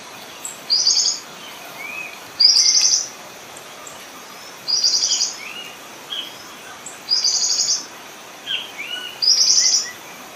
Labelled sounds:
White-lored Tyrannulet (Ornithion inerme)
- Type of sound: song
- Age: adult
- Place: Reserva Natural da Vale - Linhares, Espirito Santo, Brazil
- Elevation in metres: 70
- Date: 2019-10-18 8:35